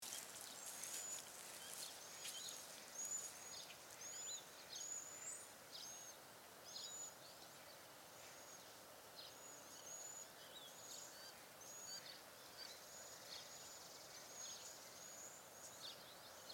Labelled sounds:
Cedar Waxwing (Bombycilla cedrorum)
- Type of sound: call
- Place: Powderhorn Park, Minneapolis, Hennepin, Minnesota, United States
- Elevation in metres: 260
- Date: 2013-04-26 07:01